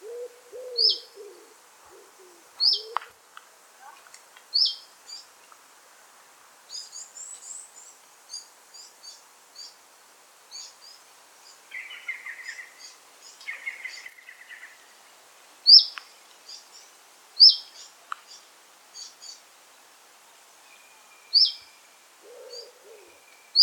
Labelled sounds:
Common Chiffchaff (Phylloscopus collybita)
- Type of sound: call